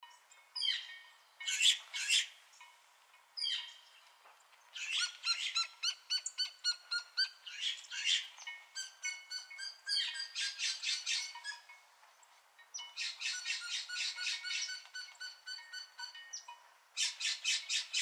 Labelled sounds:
Gilded Flicker (Colaptes chrysoides)
- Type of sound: call
- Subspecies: chrysoides
- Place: Caduaño, Baja California Sur, Mexico
- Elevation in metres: 220
- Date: 2019-02-22 11:37
- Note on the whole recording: two birds calling